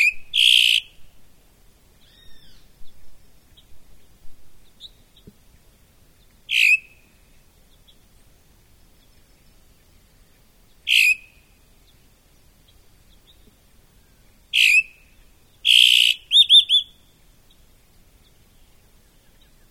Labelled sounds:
Chalk-browed Mockingbird (Mimus saturninus)